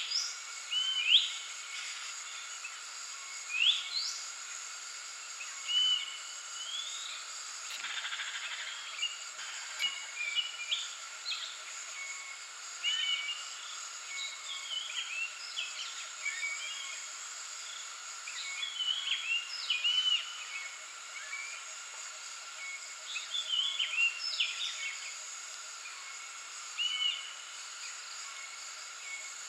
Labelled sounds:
Black-thighed Falconet (Microhierax fringillarius)
- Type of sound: call